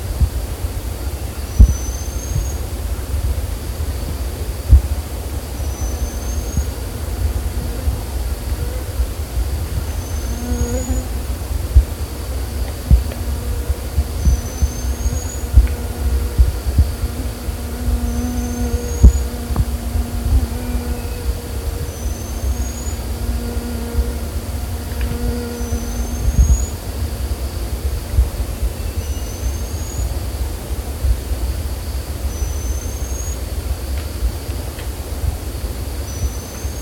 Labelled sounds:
Black-streaked Puffbird (Malacoptila fulvogularis)
- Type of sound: song